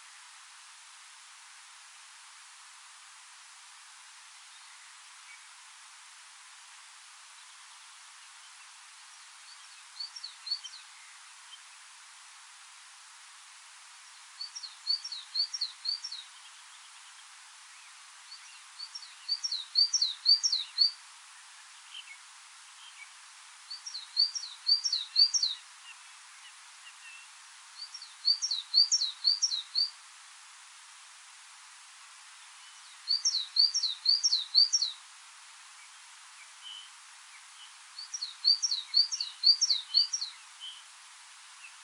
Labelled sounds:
Coal Tit (Periparus ater)
- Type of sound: song